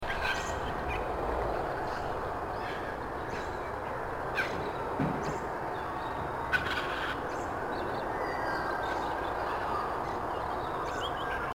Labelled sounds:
Little Lorikeet (Parvipsitta pusilla)
- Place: Echuca, Campaspe Shire, Victoria, Australia
- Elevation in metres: 100
- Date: 2020-07-06 08:00